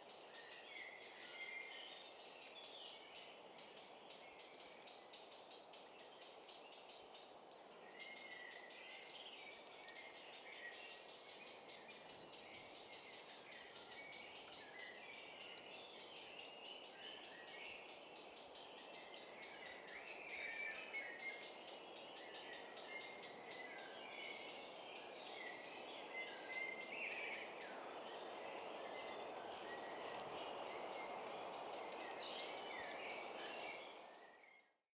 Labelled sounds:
Short-toed Treecreeper (Certhia brachydactyla)
- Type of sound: song